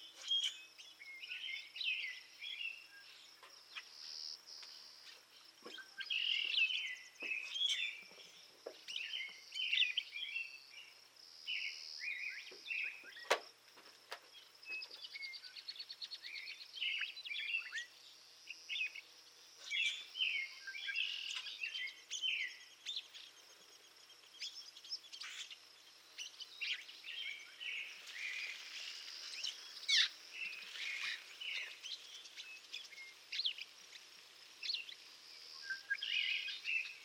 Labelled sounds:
American Cliff Swallow (Petrochelidon pyrrhonota)
- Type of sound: call